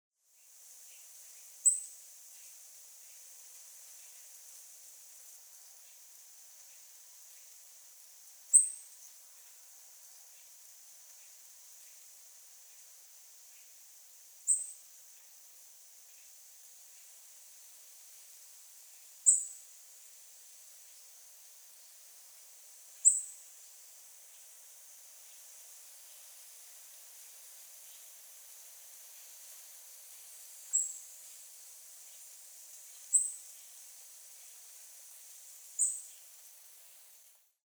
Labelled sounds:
Ovenbird (Seiurus aurocapilla)
- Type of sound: call
- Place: Oak Hammock Trail, Merritt Island NWR, Brevard County, Florida, United States
- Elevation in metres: 0
- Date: 2013-09-25 09:06
- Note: same call as the flight call. I saw this bird make this same call in flight, and then it made these calls out of sight where it landed